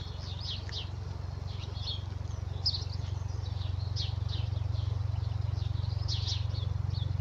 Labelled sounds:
House Sparrow (Passer domesticus)
- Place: Montussan, Gironde, Nouvelle-Aquitaine, France
- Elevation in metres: 30
- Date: 2021-03-24 10:10